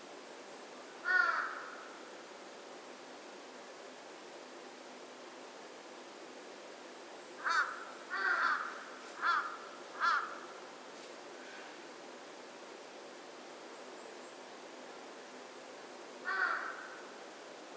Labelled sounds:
Large-billed Crow (Corvus macrorhynchos)